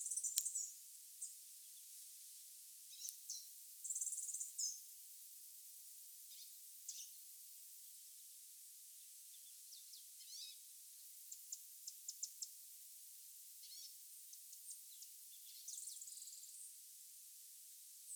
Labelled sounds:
Green-tailed Towhee (Pipilo chlorurus)
- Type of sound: call, song
- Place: Benson, Cochise County, Arizona, United States
- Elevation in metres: 950
- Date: 2022-10-06 07:00
- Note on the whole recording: multiple birds (at least 3) giving twitter calls that were new to me, mew calls, and a few bursts of song